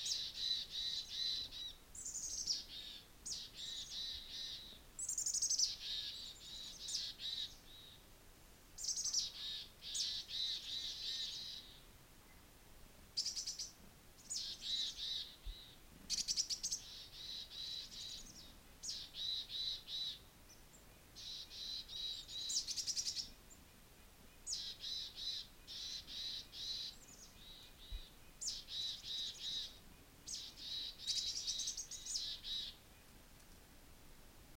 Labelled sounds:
Mountain Chickadee (Poecile gambeli)
- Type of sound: call